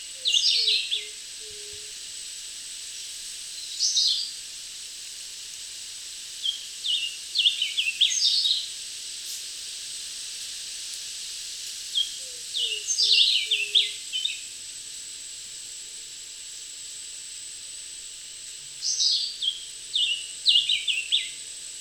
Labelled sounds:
Rose-throated Tanager (Piranga roseogularis)
- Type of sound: song
- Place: Chemuyil predio el venado Tulum, Quintana Roo, Mexico
- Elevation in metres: 10
- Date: 2019-04-30 17:00